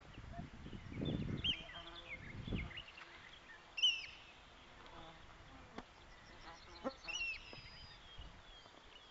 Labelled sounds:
Eurasian Oystercatcher (Haematopus ostralegus)
- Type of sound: flight call
- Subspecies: longipes
- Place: Poretskiy rayon, Chuvashia, Russian Federation
- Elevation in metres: 70
- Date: 2013-06-09 15:00